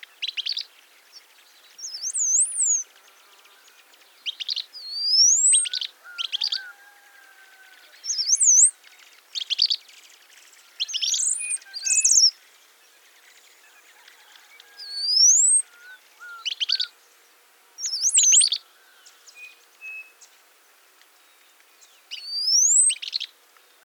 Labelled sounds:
Grey-winged Inca Finch (Incaspiza ortizi)
- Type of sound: song